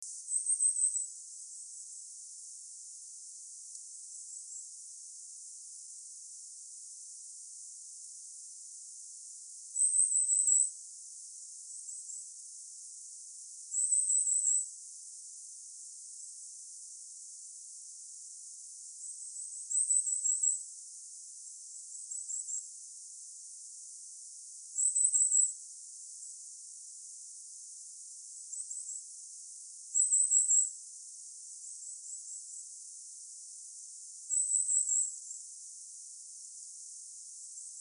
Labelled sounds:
Goldcrest (Regulus regulus)
- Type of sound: call
- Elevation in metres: 500
- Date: 2016-10-23 10:30